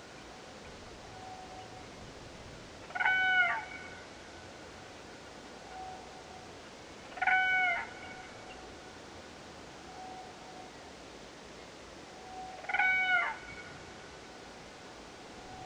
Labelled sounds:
Common Crane (Grus grus)